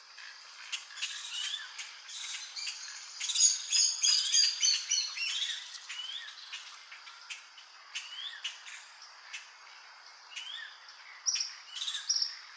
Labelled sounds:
Common Black Hawk (Buteogallus anthracinus)
- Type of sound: song